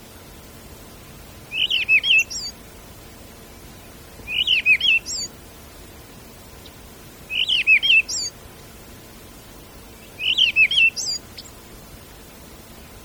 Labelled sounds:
Chiguanco Thrush (Turdus chiguanco)
- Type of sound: song